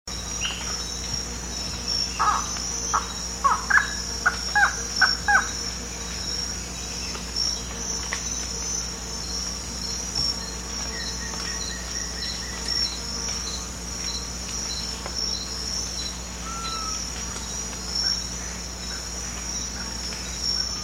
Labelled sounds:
Manu Antbird (Cercomacra manu)
- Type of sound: song
- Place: Cristalino Jungle Lodge, MT, Brazil
- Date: 2002-06-26 8:28
- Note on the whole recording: duetting pair